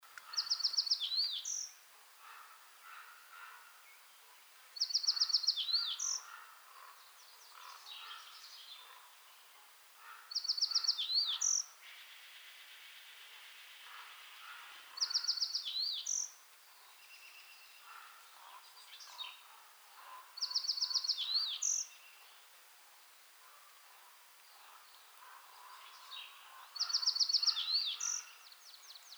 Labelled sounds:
Yellow-eyed Junco (Junco phaeonotus)
- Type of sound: song
- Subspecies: palliatus
- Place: Crest Trail, Chiricahua Mountains, United States
- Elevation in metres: 2700
- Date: 2012-06-12 10:18
- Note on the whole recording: second individual recorded today